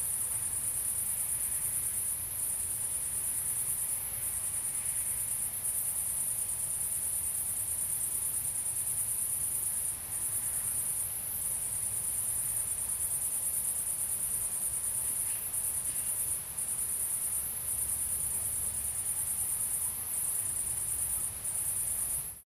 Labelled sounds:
Great Green Bush-cricket (Tettigonia viridissima)
- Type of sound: song